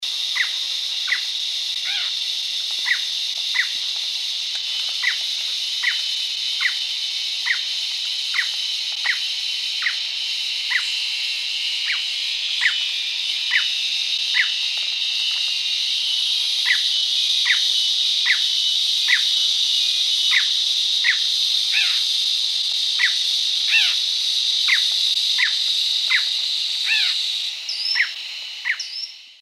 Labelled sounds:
Southern White-fringed Antwren (Formicivora grisea)
- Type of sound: call
- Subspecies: grisea
- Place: Cristalino Jungle Lodge, MT, Brazil
- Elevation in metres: 250
- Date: 2000-09-14 08:57
- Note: Dry semi-deciduous forest on rocky hillside. Pair. Two different calls